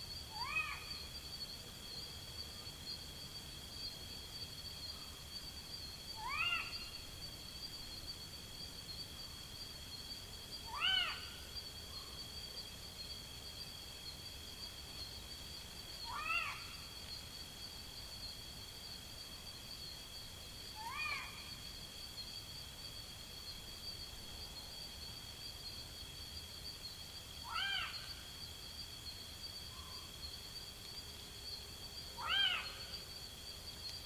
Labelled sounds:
Arabian Scops Owl (Otus pamelae)
- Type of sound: call